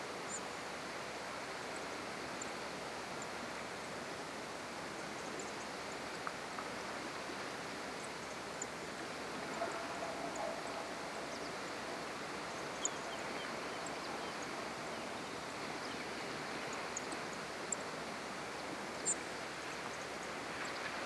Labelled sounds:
European Robin (Erithacus rubecula)
- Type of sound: nocturnal flight call
- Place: Lège-Cap-Ferret, Gironde, Nouvelle-Aquitaine, France
- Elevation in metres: 10
- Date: 2019-10-22 05:00